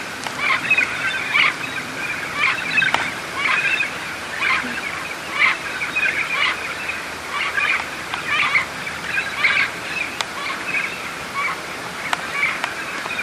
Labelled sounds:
Vinaceous-breasted Amazon (Amazona vinacea)
- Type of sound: flight call
- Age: adult
- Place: Urupema. Pousada Rio dos Touros, Santa Catarina, Brazil
- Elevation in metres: 1400
- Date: 2022-05-12 16:58